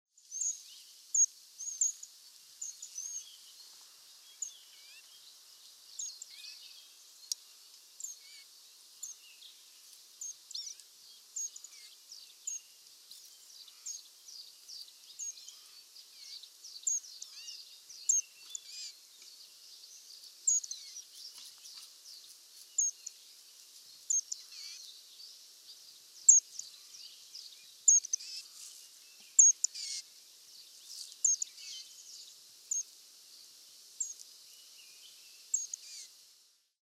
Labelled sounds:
Yellow-bellied Waxbill (Coccopygia quartinia)
- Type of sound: call
- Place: Zambian Guesthouse, Nyika NP, Zambia
- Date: 2017-12-09 10:45